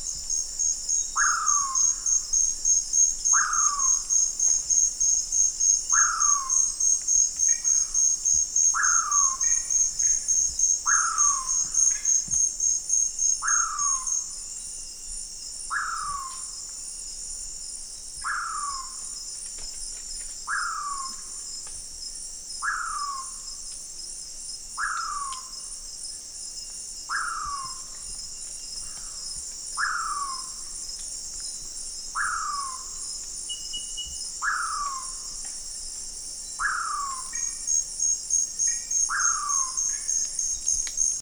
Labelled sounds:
Ocellated Poorwill (Nyctiphrynus ocellatus)
- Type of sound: song